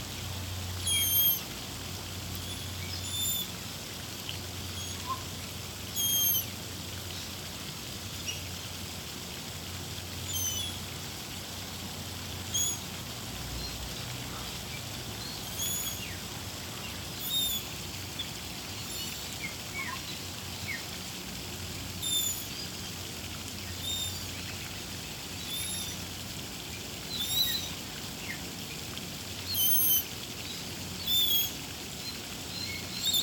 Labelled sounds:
Dusky Moorhen (Gallinula tenebrosa)
- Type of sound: begging call
- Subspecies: tenebrosa
- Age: juvenile
- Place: Brisbane City Botanic Gardens (near Brisbane City), Brisbane City, Queensland, Australia
- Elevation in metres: 10
- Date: 2020-01-23 07:02
- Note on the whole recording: Single chick begging; a few vocalisations by parent (background noise of water aerator and nearby traffic)